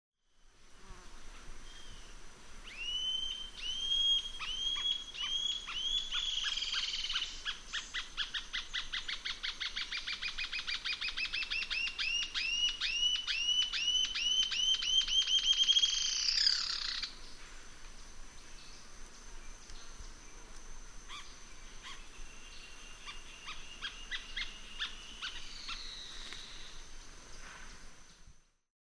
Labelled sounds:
Rufous-tailed Jacamar (Galbula ruficauda)
- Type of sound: song
- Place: PN Yaxhá, Petén, Guatemala
- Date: 2024-02-20 10:00